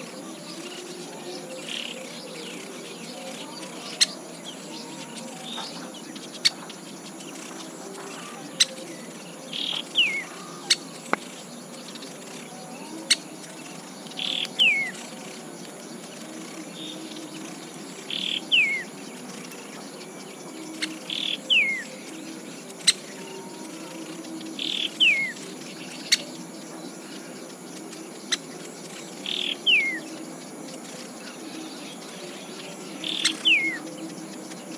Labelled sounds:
Freckle-breasted Woodpecker (Dendrocopos analis)
- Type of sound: call